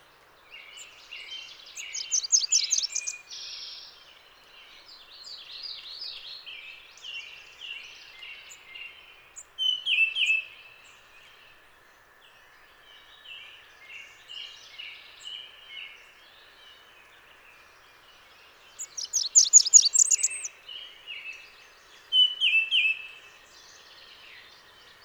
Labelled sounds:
Blackburnian Warbler (Setophaga fusca)